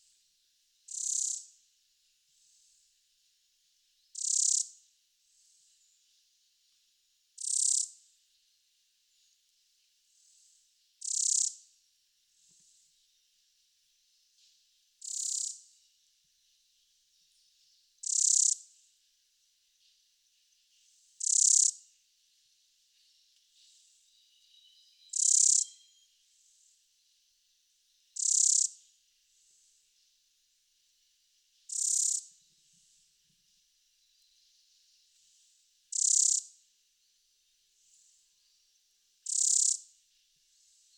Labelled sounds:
Crescent-chested Warbler (Oreothlypis superciliosa)
- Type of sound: song